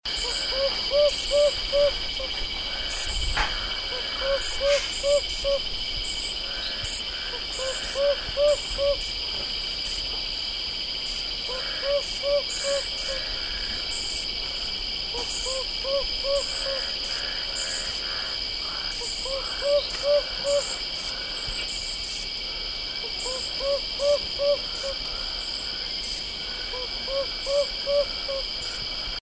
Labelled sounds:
Bare-shanked Screech Owl (Megascops clarkii)
- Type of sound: call
- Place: Cerro Colorado, Comarca Ngobe-Bugle (formerly Chiriqui province), Panama
- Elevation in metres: 1600
- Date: 2012-08-18 19:30
- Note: A softer call than its others